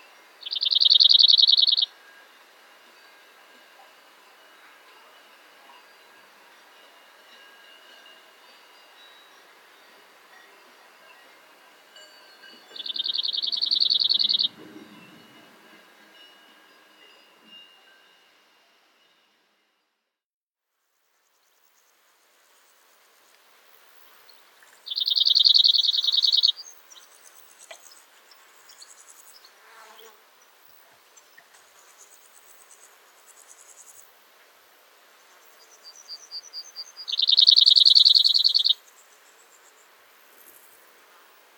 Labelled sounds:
Cirl Bunting (Emberiza cirlus)
- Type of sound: song